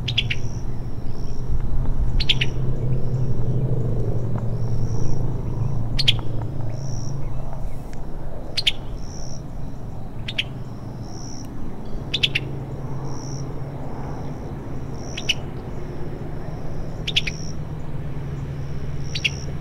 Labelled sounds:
Summer Tanager (Piranga rubra)
- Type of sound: call